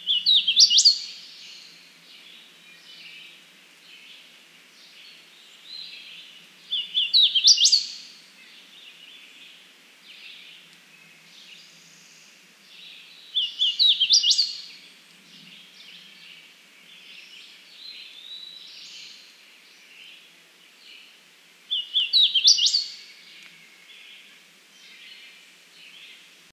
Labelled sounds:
Hooded Warbler (Setophaga citrina)
- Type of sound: song